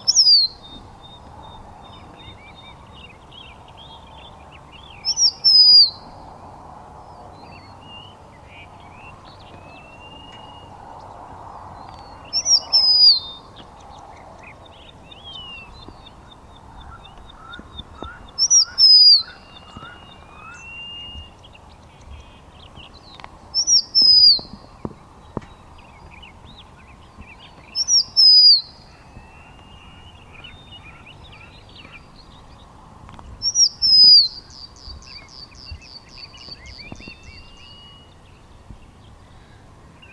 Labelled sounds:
Rufous-naped Lark (Mirafra africana)
- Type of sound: call